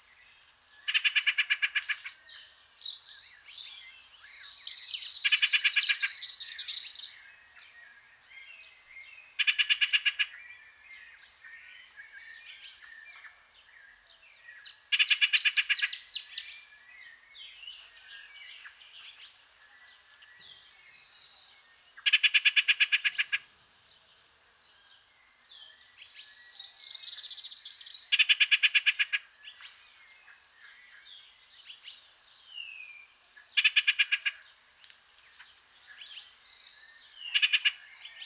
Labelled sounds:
Clay-colored Thrush (Turdus grayi)
- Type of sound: alarm call
- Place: MEX, Oax, oaxaca Jardin Botanico, Mexico
- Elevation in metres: 1600
- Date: 2021-05-30 11:00